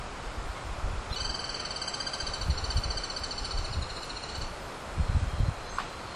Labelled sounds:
Guira Cuckoo (Guira guira)
- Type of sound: call
- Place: Trilha do Talha-Mar, PARNA Lagoa do Peixe, Tavares, Rio Grande do Sul, Brazil
- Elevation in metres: 0
- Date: 2013-10-25 12:00